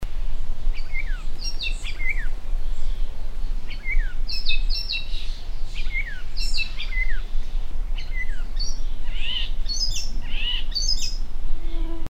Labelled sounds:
Icterine Warbler (Hippolais icterina)
- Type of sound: song
- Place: Białowieża, Podlaskie Voivodeship, Poland
- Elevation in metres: 150
- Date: 2013-05-31 09:30